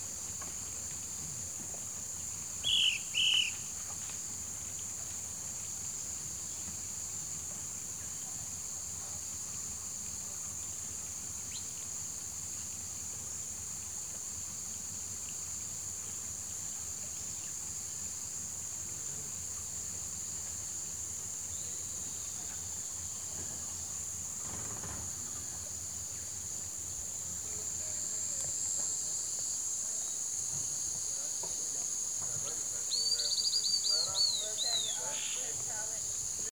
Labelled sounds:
Brown Jacamar (Brachygalba lugubris)
- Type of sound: song